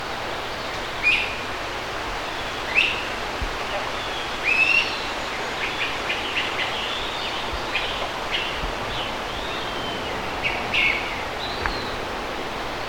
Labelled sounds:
Great Crested Flycatcher (Myiarchus crinitus)
- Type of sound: call?
- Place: Michigan, Vestaburg, United States
- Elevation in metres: 260
- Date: 2007-07-07
- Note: Several different phrases, some calls, some not?